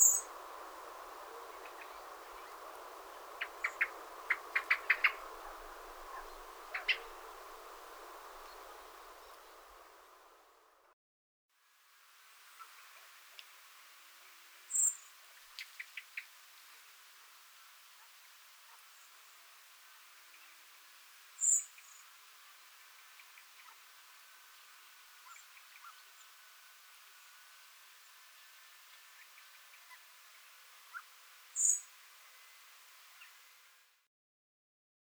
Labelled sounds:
Common Blackbird (Turdus merula)
- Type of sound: call